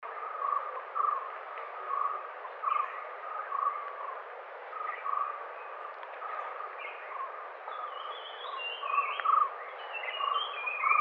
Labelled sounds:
White-cheeked Barbet (Psilopogon viridis)
- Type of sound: song
- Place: Bardez (near Donwaddo, Salvador Do Mundo, Bardez), North Goa, Goa, India
- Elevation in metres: 80
- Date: 2017-12-16 10:00